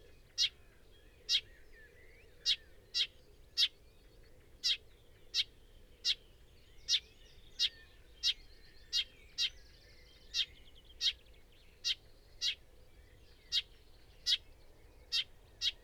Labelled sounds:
Eurasian Tree Sparrow (Passer montanus)